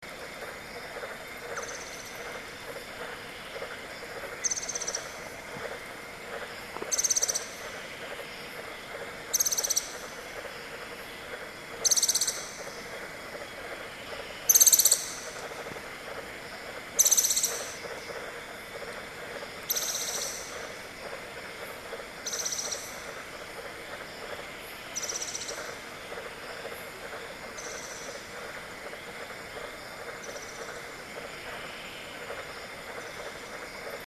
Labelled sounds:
Moluccan Woodcock (Scolopax rochussenii)
- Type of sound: song
- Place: Obi island, 15 km East of Soligi, Indonesia
- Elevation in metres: 410
- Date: 2010-03-18
- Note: See : Thibault M., Defos du Rau P., Pineau O. & Pangimangen W. 2013. New and interesting records for the Obi archipelago (north Maluku, Indonesia), including field observations and first description of the vocalisation of Moluccan Woodcock Scolopax rochussenii. Bull BOC 133(2): 83–115